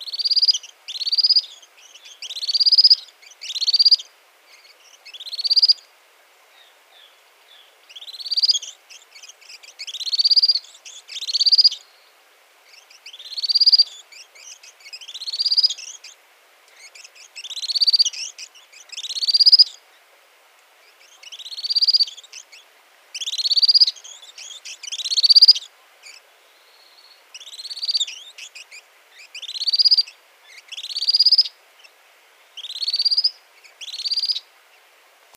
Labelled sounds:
White-chinned Thistletail (Asthenes fuliginosa)
- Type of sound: song